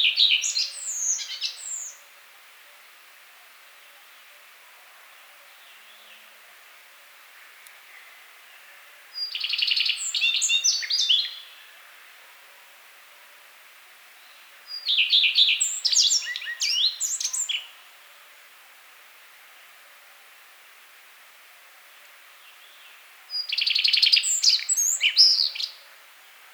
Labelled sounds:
Common Redstart (Phoenicurus phoenicurus)
- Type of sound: song